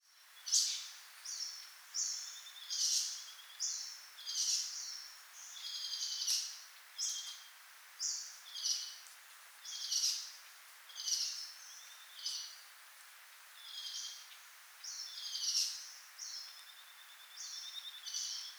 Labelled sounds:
Yunnan Fulvetta (Alcippe fratercula)
- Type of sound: call
- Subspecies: fratercula
- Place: KM 34.5 Trail, Doi Inthanon National Park, Thailand
- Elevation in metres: 1600
- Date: 2021-12-28 10:30